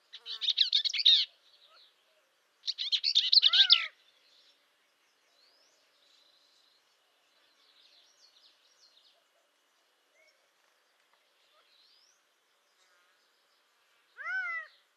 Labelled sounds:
Bell's Vireo (Vireo bellii)
- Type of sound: song